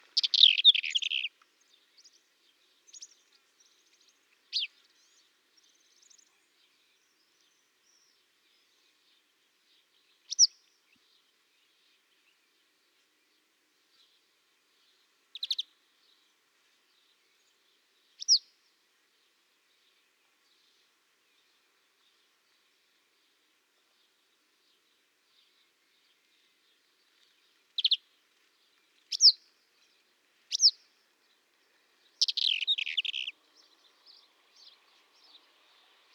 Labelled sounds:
Western Black-eared Wheatear (Oenanthe hispanica)
- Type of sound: imitation, song
- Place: Zaragoza (near Juslibol), Zaragoza, Aragon, Spain
- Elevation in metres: 220
- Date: 2022-05-23 15:00